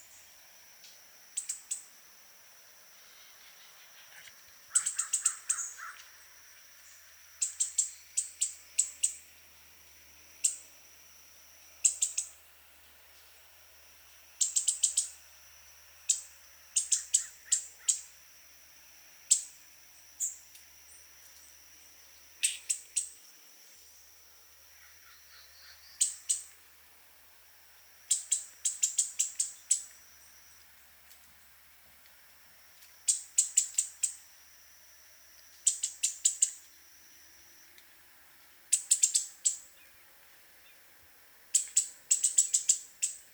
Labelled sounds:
Black-and-white Warbler (Mniotilta varia)
- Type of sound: call